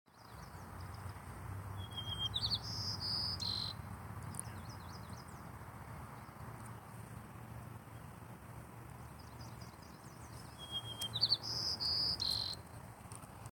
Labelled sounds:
White-crowned Sparrow (Zonotrichia leucophrys)
- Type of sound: song
- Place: Griffin Park, Fairbanks, Alaska, United States
- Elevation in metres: 130
- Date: 2019-05-24 18:12
- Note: Recorded from a telephone. Slow-trill type song, as per DeWolfe et al. 1974